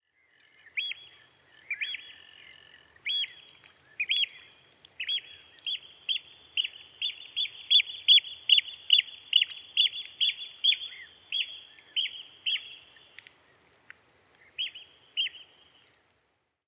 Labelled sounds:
Eurasian Oystercatcher (Haematopus ostralegus)
- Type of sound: flight call
- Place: Bådahällan, Umeå Municipality, Västerbotten County, Sweden
- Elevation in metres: 0
- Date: 2023-04-20 22:00